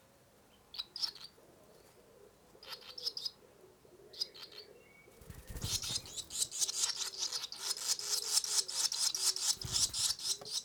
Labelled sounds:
Barn Swallow (Hirundo rustica)
- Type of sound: begging call, hatchling or nestling, nestlings begging and fed
- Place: Great Britain (near Hessay), York, England, United Kingdom
- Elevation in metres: 20
- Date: 2020-07-01 05:30